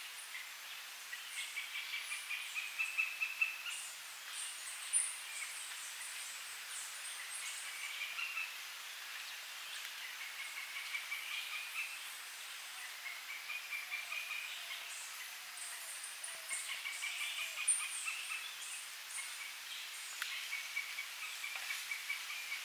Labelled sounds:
White-chinned Thrush (Turdus aurantius)